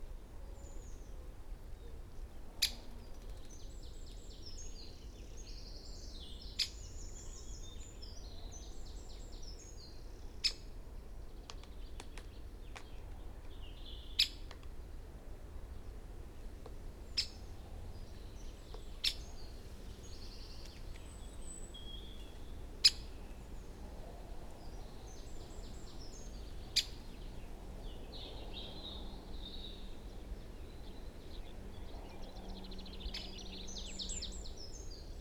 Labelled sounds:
Great Spotted Woodpecker (Dendrocopos major)
- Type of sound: call
- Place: Ryedale District (near West Heslerton), North Yorkshire, England, United Kingdom
- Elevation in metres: 160
- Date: 2015-06-03 07:10
- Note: Great spotted woodpecker call ... not filtered ... parabolic